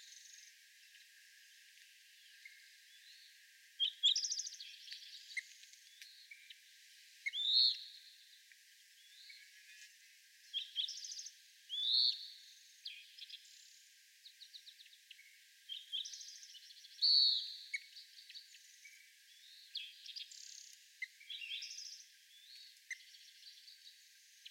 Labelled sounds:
Ash-throated Flycatcher (Myiarchus cinerascens)